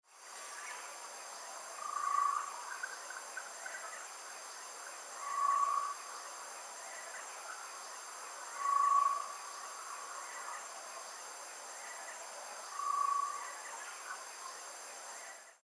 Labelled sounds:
Lühder's Bushshrike (Laniarius luehderi)
- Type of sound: song
- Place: Mubwindi trail, Ruhija, Bwindi Impenetrable Forest, Uganda
- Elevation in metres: 2200
- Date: 2015-02-27 16:15